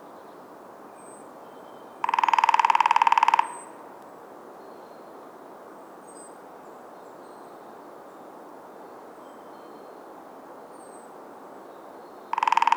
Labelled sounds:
Lesser Spotted Woodpecker (Dryobates minor)
- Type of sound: drumming